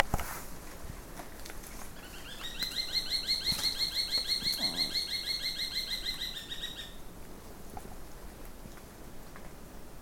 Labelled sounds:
Bar-bellied Woodpecker (Veniliornis nigriceps)
- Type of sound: song
- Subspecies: equifasciatus
- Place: Reserva Tapichalaca, Valladolid, Zamora-Chinchipe, Ecuador
- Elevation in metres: 2500
- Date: 2017-04-08 08:00